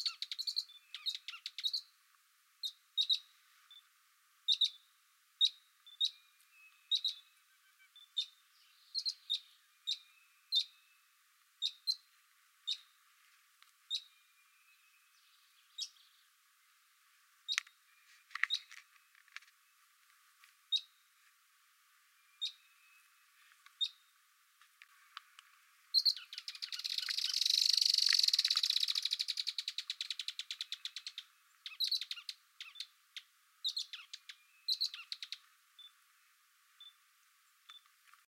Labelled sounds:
Great Spinetail (Synallaxis hypochondriaca)
- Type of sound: song